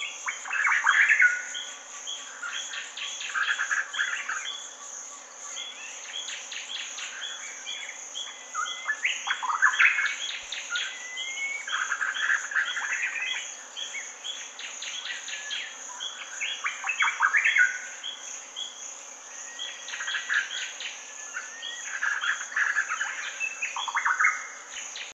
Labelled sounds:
Eastern Nicator (Nicator gularis)
- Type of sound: song